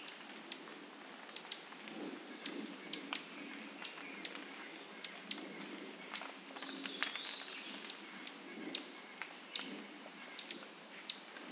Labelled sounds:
Ovenbird (Seiurus aurocapilla)
- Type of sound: alarm call